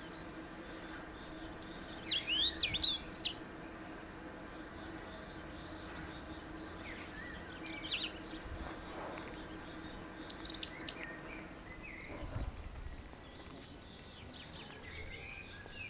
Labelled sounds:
Common Redstart (Phoenicurus phoenicurus)
- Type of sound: song